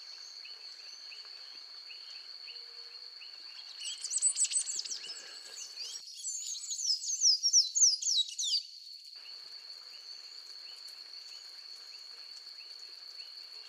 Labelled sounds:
Sayaca Tanager (Thraupis sayaca)